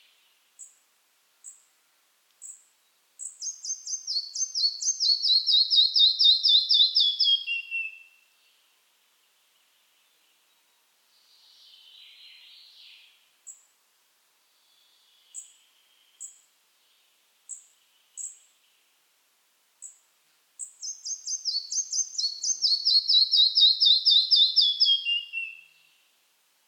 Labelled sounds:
Red-breasted Flycatcher (Ficedula parva)
- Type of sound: song